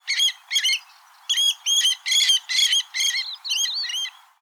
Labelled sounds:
Common Redshank (Tringa totanus)
- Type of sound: alarm call, flight call
- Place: Salinas da Ribeira do Almargem, Tavira, Faro, Portugal
- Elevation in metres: 0
- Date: 2021-10-20 09:56
- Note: Recorder: Zoom H1n Windscreen: Zoom WSU-1 Editing: Audacity (High-pass filter 750Hz/48dB, sound normalized to -3dB)